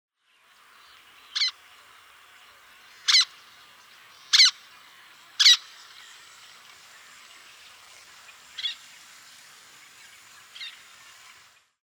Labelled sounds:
Least Tern (Sternula antillarum)
- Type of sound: flight call
- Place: Viera Wetlands, Florida, United States
- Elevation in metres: 10
- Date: 2014-04-20 13:43
- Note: single bird flying over freshwater marsh